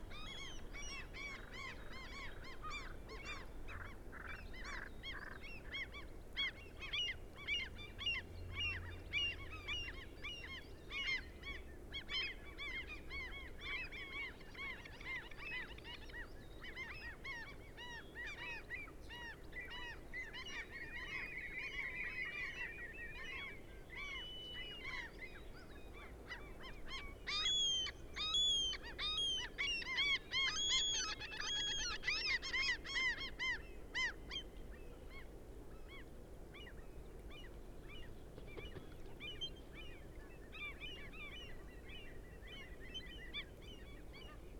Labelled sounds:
Common Gull (Larus canus)
- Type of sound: call, flight call
- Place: Dervaig, Argyll and Bute, Scotland, United Kingdom
- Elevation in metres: 0
- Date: 2015-04-16 06:41
- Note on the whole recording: Mew gull calls ... not filtered ... parabolic